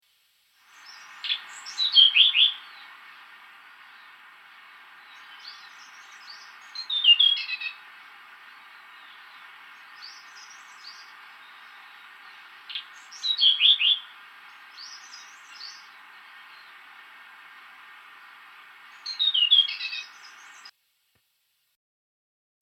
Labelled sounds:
Blue-throated Blue Flycatcher (Cyornis rubeculoides)
- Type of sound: song
- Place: Chin Hills, Myanmar